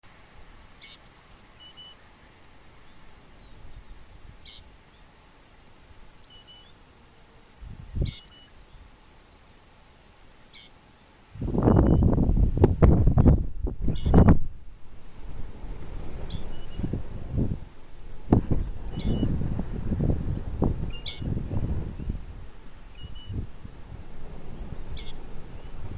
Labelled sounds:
Iberian Grey Shrike (Lanius meridionalis)
- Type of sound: call
- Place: Laguna de Pitillas, Navarra, Spain
- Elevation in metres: 360
- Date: 2018-05-04 14:27